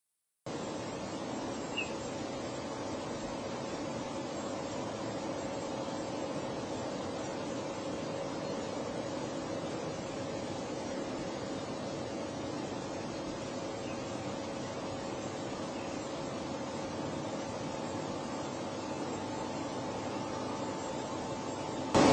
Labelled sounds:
Ortolan Bunting (Emberiza hortulana)
- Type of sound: flight call
- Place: Lekkerkerk, Nederlek, Zuid-Holland, Netherlands
- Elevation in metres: -2
- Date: 2019-08-21 00:00